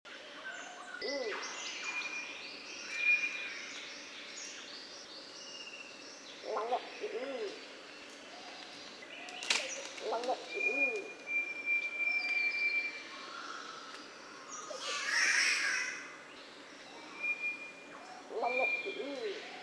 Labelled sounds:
Wompoo Fruit Dove (Ptilinopus magnificus)
- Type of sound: Song
- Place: Lake Eacham, Atherton Tableland Qld, Australia
- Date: 2011-12-25 06:53